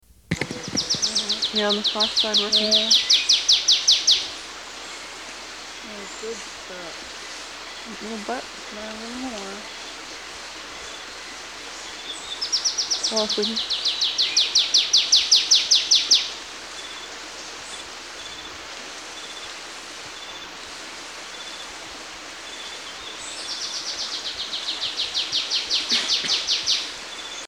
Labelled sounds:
Buff-rumped Warbler (Myiothlypis fulvicauda)
- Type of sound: song
- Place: Estación Biológica Las Cruces, San Vito de Coto Brus, Puntarenas, Costa Rica
- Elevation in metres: 1100
- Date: 1993-11-26